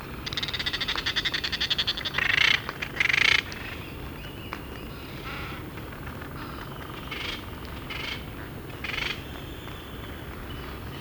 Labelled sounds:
Black Noddy (Anous minutus)
- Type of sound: call
- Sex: female, male
- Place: Sand Island, Midway Atoll, United States
- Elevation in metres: 10
- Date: 1997-12-25
- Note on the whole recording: Black noddy soundscape ... unfiltered ... parabolic